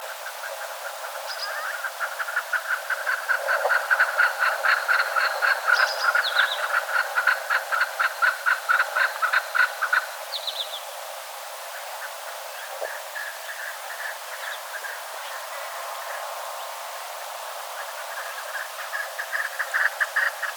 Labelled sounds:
Chukar Partridge (Alectoris chukar)
- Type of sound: call
- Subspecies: cypriotes
- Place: Tochni, Larnaka, Cyprus
- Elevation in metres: 100
- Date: 2016-07-25 09:00
- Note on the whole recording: long call series of several interacting groups of birds